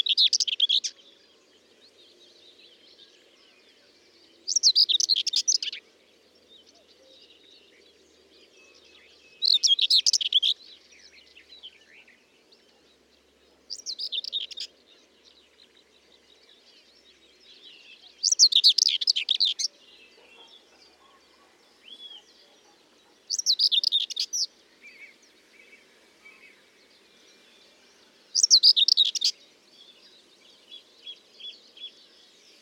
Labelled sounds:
Common Whitethroat (Curruca communis)
- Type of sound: song